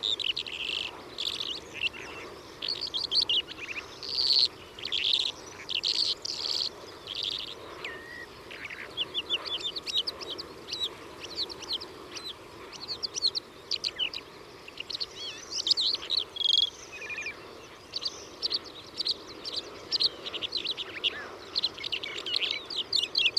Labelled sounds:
Calandra Lark (Melanocorypha calandra)
- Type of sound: song